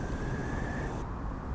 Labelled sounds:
Western Barn Owl (Tyto alba)
- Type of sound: call
- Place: Estuário do Âncora, Caminha, Viana do Castelo, Portugal
- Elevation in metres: 0
- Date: 2022-01-14 18:52